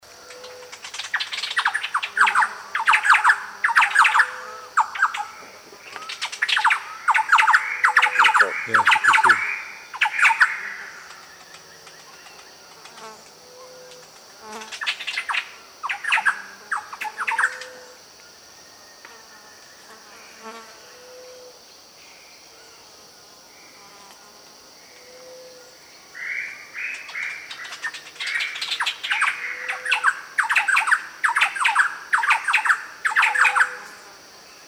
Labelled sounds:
Thrush-like Wren (Campylorhynchus turdinus)
- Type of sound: duet, song
- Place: Floresta Amazonica Hotel, Alta Floresta, MT, Brazil
- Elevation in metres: 280
- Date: 1997-09-06 05:55
- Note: In hotel grounds